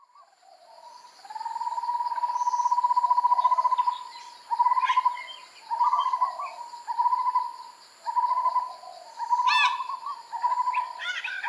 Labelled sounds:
Lineated Barbet (Psilopogon lineatus)
- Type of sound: song
- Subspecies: hodgsoni
- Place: Prey Kroynhong Forest, Varin, Siem Reap Province, Cambodia
- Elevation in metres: 90
- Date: 2022-10-21 07:50